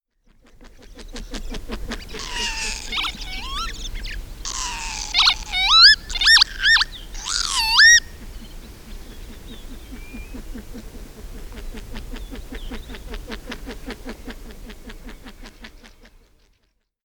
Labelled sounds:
Northern Lapwing (Vanellus vanellus)
- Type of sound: flight call, song
- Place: Järpen, Åre Municipality, Jämtlands län, Sweden
- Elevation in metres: 320
- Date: 2015-05-17 12:00
- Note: Flight display including the sound of flapping wings